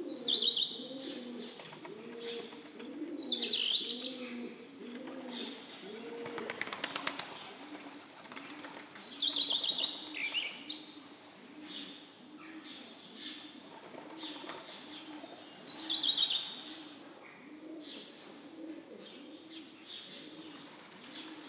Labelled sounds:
Common Redstart (Phoenicurus phoenicurus)